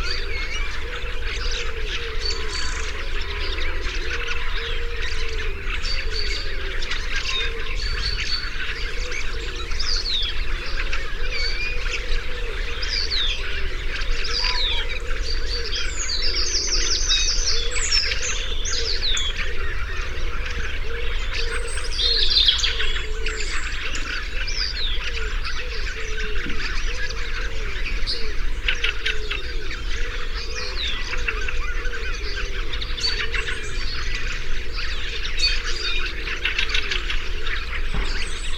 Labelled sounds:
Fieldfare (Turdus pilaris)